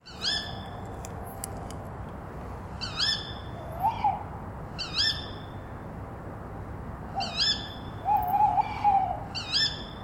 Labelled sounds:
Tawny Owl (Strix aluco)
- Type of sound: call, song
- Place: Lübeck, Holstein, Germany
- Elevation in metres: 70
- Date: 2015-04-10 00:00